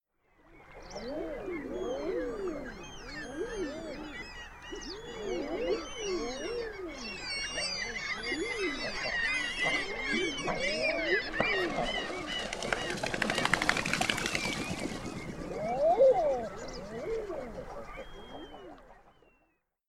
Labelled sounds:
Common Eider (Somateria mollissima)
- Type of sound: call
- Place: Lövöbådan, Västerbottens län, Sweden
- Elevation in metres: 0
- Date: 2020-04-22 06:00